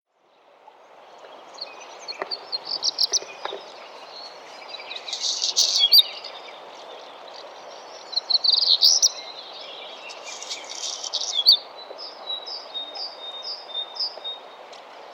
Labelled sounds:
Black Redstart (Phoenicurus ochruros)
- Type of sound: song
- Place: Umeå Municipality, Västerbottens län, Sweden
- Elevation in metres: 3
- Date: 2021-06-05 06:15